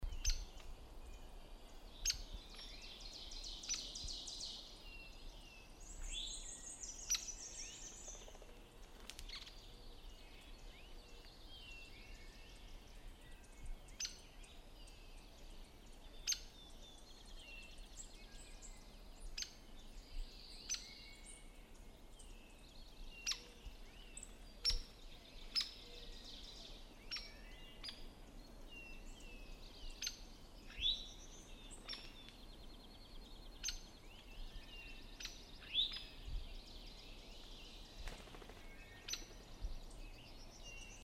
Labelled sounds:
Hairy Woodpecker (Leuconotopicus villosus)
- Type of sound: call
- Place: Red Lion, NJ, United States
- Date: 2010-10-26